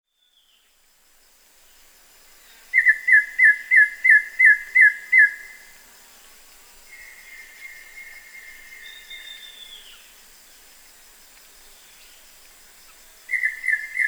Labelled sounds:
Goeldi's Antbird (Percnostola goeldii)
- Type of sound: canto
- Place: Ramal do Noca, Brazil
- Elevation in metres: 200
- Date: 2018-07-18 11:05